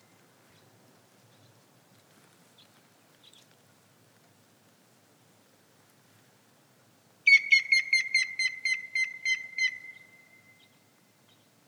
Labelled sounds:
Grey-headed Woodpecker (Picus canus)
- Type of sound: song